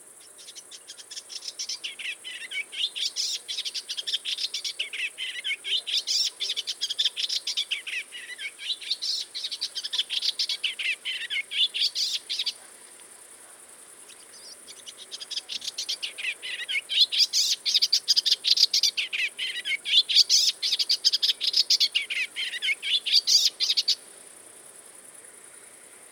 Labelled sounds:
Eastern Olivaceous Warbler (Iduna pallida)
- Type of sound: song
- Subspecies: elaeica
- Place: Lesvos, Northern Aegean, Egeo, Anaxos, Greece
- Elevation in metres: 10
- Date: 2016-05-26 19:00